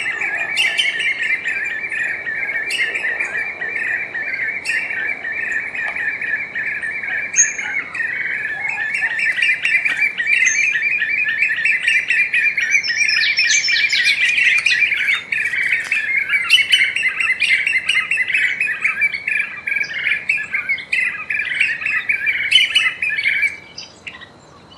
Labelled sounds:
Black-fronted Nunbird (Monasa nigrifrons)
- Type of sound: song